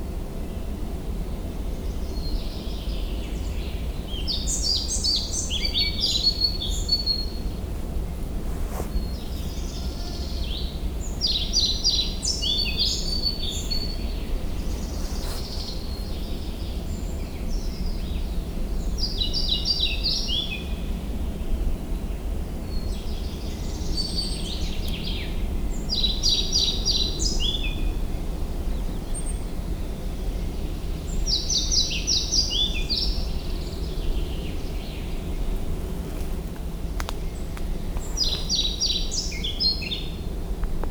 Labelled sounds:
European Pied Flycatcher (Ficedula hypoleuca)
- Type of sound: song